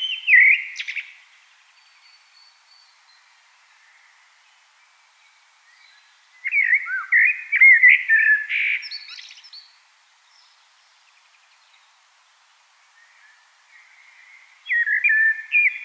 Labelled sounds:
Common Blackbird (Turdus merula)
- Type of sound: song